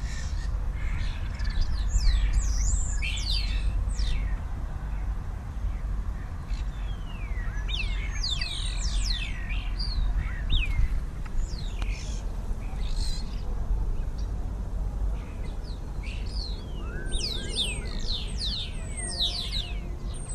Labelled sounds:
Spotless Starling (Sturnus unicolor)
- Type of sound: song